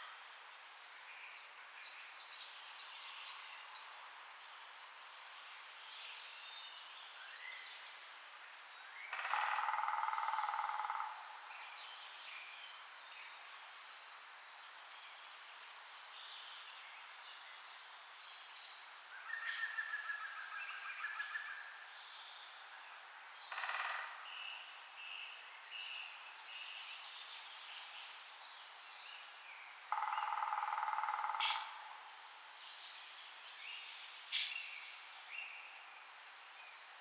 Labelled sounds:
Grey-headed Woodpecker (Picus canus)
- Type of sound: drumming